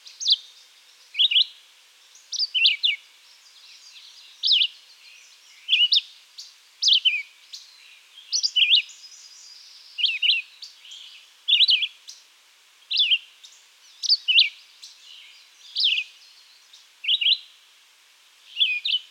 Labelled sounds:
Red-eyed Vireo (Vireo olivaceus)
- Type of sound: song